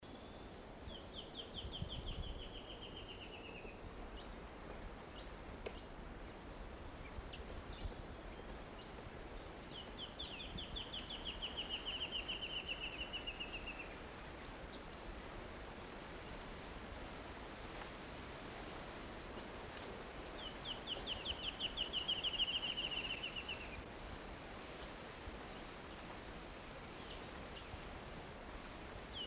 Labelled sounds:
Moustached Antwren (Myrmotherula ignota)
- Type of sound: call, song
- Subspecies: ignota
- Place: 20km NNE Pedro Vicente Maldonado, Imbabura, Ecuador
- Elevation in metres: 560
- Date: 1997-07-11 12:30
- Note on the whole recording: A pair about 15-20m up in small trees in recent treefall gap with flock. Natural song